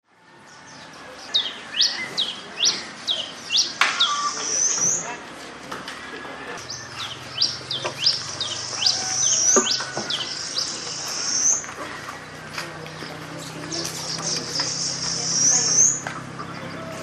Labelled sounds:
Red Pileated Finch (Coryphospingus cucullatus)
- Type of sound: song
- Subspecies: fargoi
- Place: 28 de mayo, Yacuambi, Zamora-Chinchipe, Ecuador
- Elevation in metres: 1100
- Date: 2015-05-22 07:00